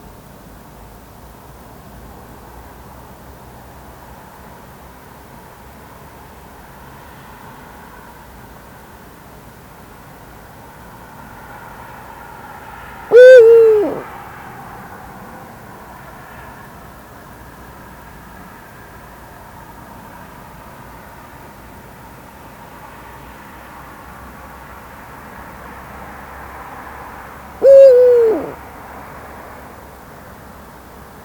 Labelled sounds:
Eurasian Eagle-Owl (Bubo bubo)
- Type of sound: song